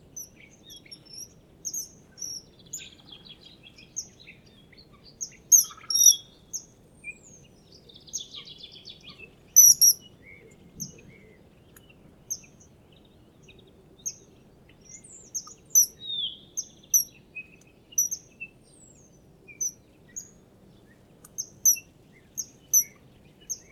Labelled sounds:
Common Kingfisher (Alcedo atthis)